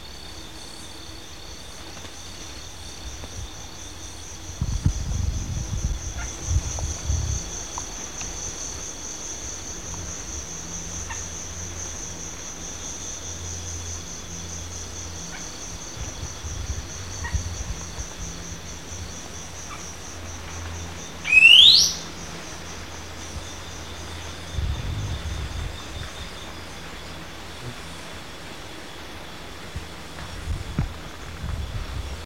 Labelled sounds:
Chestnut-capped Piha (Lipaugus weberi)